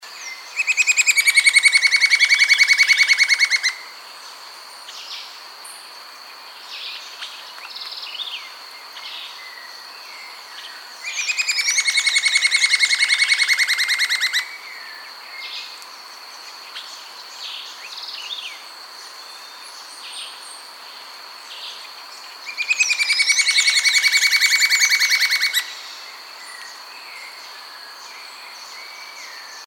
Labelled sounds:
Black-banded Woodcreeper (Dendrocolaptes picumnus)
- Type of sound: song
- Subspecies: casaresi
- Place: Calilegua NP, Jujuy, Argentina
- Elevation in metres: 870
- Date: 2006-12-09 14:24